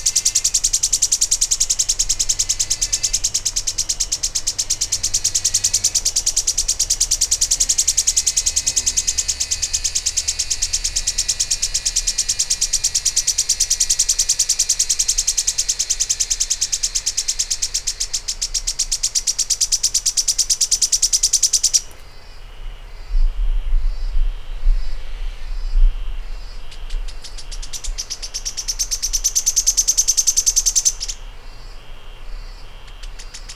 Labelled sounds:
Sharp-tailed Streamcreeper (Lochmias nematura)